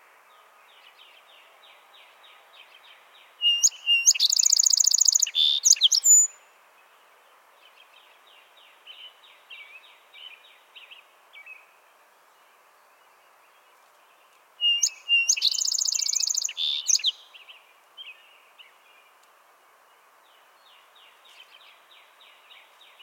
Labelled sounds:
Song Sparrow (Melospiza melodia)
- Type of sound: song